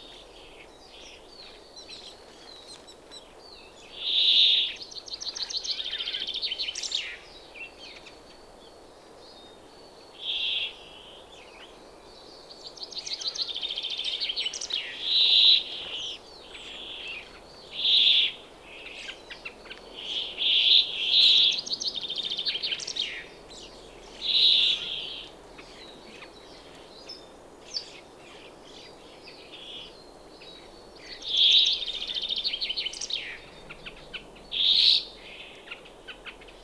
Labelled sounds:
Brambling (Fringilla montifringilla)
- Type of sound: song